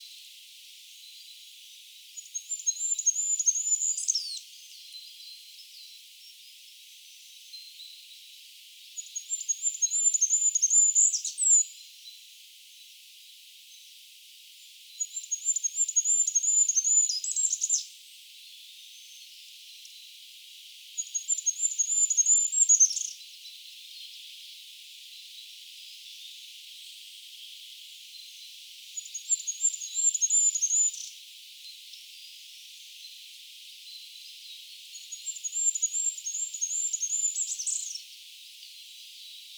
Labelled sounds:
Goldcrest (Regulus regulus)
- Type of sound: song
- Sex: male
- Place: Zeeland - Steenbergen, Netherlands
- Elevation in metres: 30
- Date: 2014-02-03 12:34
- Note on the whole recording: In coniferous forest in the top of a pine tree